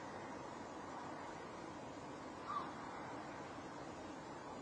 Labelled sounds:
Eurasian Bittern (Botaurus stellaris)
- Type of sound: flight call
- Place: Lekkerkerk, Nederlek, Zuid-Holland, Netherlands
- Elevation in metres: -2
- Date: 2019-09-10 05:39